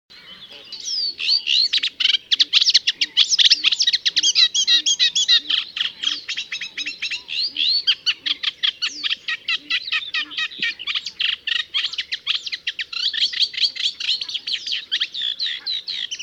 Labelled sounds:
Eurasian Reed Warbler (Acrocephalus scirpaceus)
- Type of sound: Song
- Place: Ryholm, Västergötland, Sweden
- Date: 2010-05-22 05:58